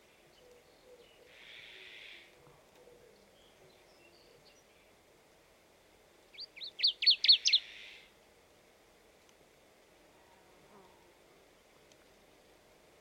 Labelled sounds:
Dusky Warbler (Phylloscopus fuscatus)
- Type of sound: song